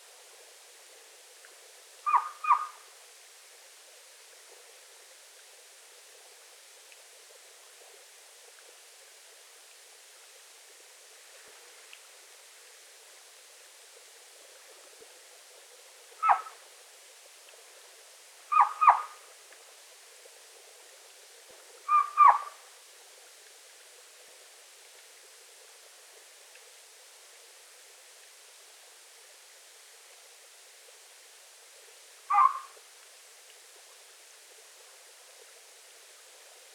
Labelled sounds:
Boreal Owl (Aegolius funereus)
- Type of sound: call